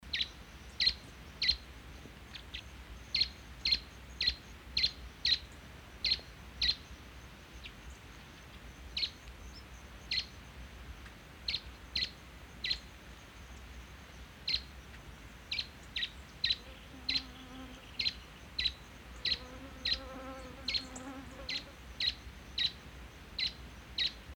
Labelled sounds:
Sooty-fronted Spinetail (Synallaxis frontalis)
- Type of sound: call, song
- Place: 3km southeast of Palomitas, Salta, Argentina
- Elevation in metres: 900